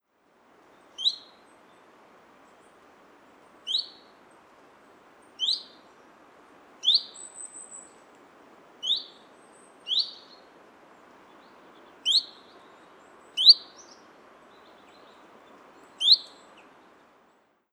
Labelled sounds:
Common Chiffchaff (Phylloscopus collybita)
- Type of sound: call
- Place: Holmögadd, Västerbottens län, Sweden
- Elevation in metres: 0
- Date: 2021-10-09 12:00